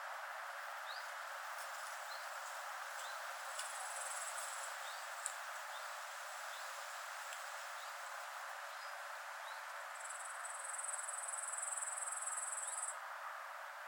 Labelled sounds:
Common Chiffchaff (Phylloscopus collybita)
- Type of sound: call